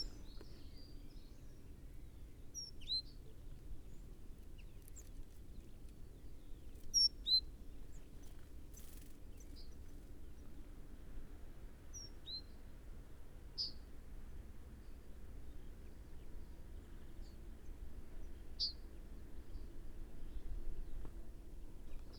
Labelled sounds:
Great Tit (Parus major)
- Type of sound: call
- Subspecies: newtoni
- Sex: male
- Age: adult
- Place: Ryedale Disrict, (near Helperthorpe), North Yorkshire, England, United Kingdom
- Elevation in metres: 80
- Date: 2020-04-18 06:41
- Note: Great tit call ... dpa 4060s in parabolic to MixPre3 ... not filtered ... background noise